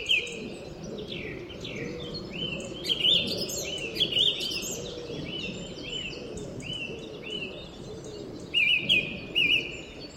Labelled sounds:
Song Thrush (Turdus philomelos)
- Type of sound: song